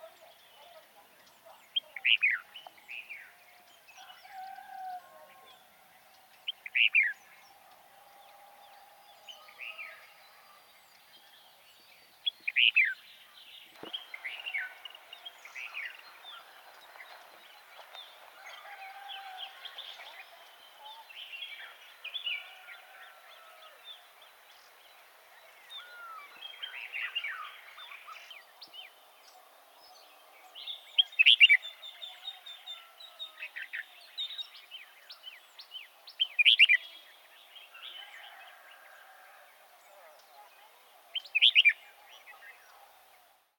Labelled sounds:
Red-whiskered Bulbul (Pycnonotus jocosus)
- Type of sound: call